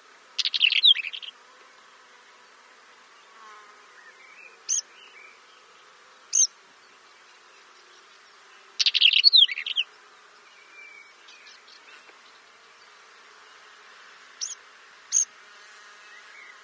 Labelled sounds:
Western Black-eared Wheatear (Oenanthe hispanica)
- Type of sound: song